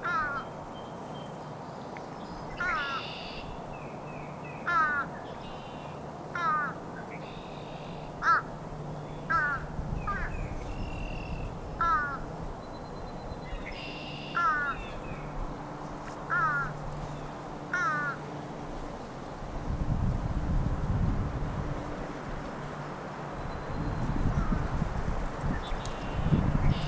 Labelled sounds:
Fish Crow (Corvus ossifragus)
- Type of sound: call